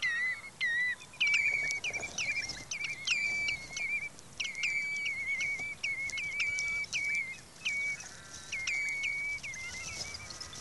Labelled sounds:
Common Redshank (Tringa totanus)
- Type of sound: call